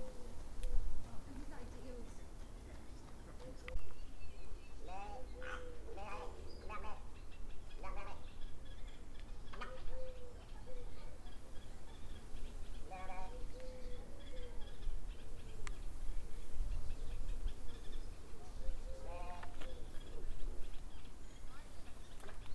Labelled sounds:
Little Egret (Egretta garzetta)
- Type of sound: begging call